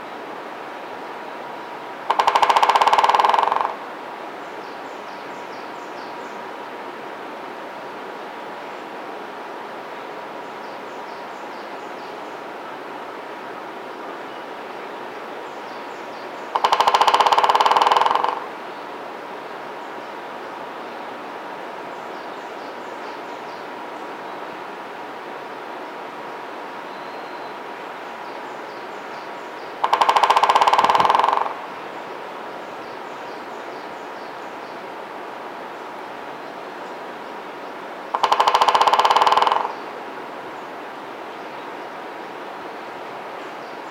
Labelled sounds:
White-backed Woodpecker (Dendrocopos leucotos)
- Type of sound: drumming
- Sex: male
- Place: 관악산공원 나들이숲 (near Seoul), Seoul, South Korea
- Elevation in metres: 70
- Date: 2021-03-04 07:30